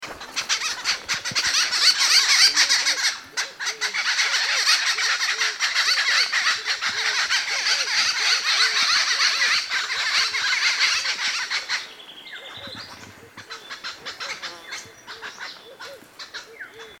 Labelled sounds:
White-rumped Babbler (Turdoides leucopygia)
- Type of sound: call
- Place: Yabello-Konso Road, Oromia, Ethiopia
- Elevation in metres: 1900
- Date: 2015-12-22